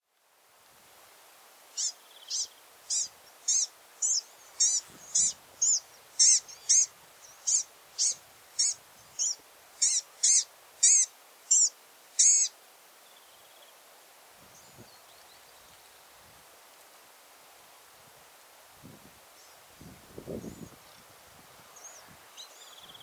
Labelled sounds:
Blue-grey Gnatcatcher (Polioptila caerulea)
- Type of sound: call, song
- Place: FR 1688, Mt Ord, near Sunflower, Maricopa Co, Arizona, United States
- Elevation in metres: 1800
- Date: 2017-03-19 13:42